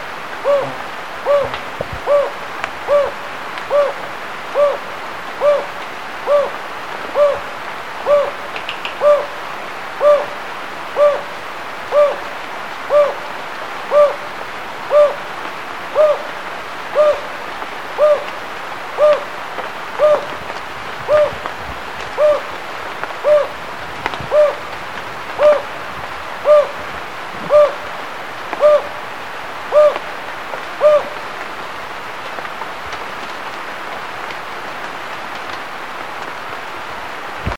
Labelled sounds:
Jocotoco Antpitta (Grallaria ridgelyi)
- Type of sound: song